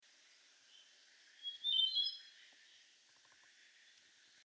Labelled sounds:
White-tailed Robin (Myiomela leucura)
- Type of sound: song
- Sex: male
- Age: adult
- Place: 大九湖, Shennongjia Dajiuhu Wetland Pk, Hubei, China
- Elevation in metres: 1800
- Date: 2023-05-14 07:34